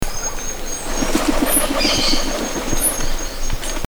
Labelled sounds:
White-browed Guan (Penelope jacucaca)
- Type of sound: som mecânico
- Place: Parque das Trilhas, Guaramiranga-CE, Ceará, Brazil
- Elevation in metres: 880
- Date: 2016-05-31 16:25
- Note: habitat:Mata Úmida; recorder:Sony PCM-M10; microphone:Sennheiser ME-066; volume setting:6.; weather:Nublado